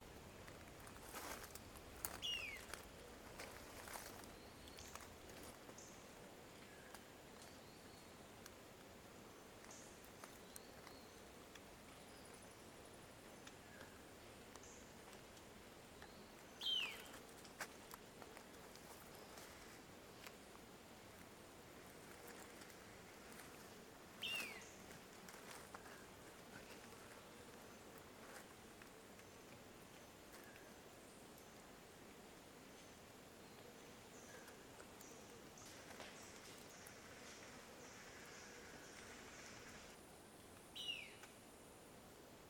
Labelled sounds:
Golden-headed Manakin (Ceratopipra erythrocephala)
- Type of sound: call
- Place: Colosó, Sucre, Colombia
- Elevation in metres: 170
- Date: 2017-02-25 10:30
- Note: Interference spliced out